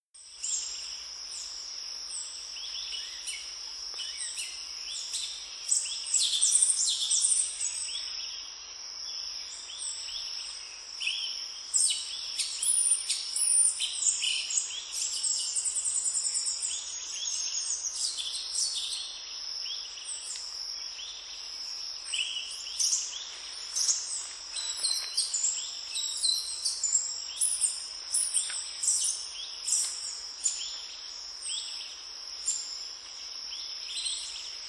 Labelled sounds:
Yellow-legged Thrush (Turdus flavipes)
- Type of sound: song
- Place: Horto Florestal, Ubatuba, São Paulo, Brazil
- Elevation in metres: 20
- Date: 2016-12-30 07:15
- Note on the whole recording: Canto espetacular de um indivíduo que estava na mata secundária , já em processo de regeneração , no antigo Horto Florestal de Ubatuba . Não houve visualização da ave , nem tampouco foi utilizado Playback . Trata-se de canto espontâneo , feito ainda no amanhecer . Ao fundo ouvem-se Legatus leucophaius e Vireo olivaceus . Para mim , trata-se de uma das minhas gravações favoritas . Era um dia quente e de céu limpo , no momento da gravação estava com temperaturas amenas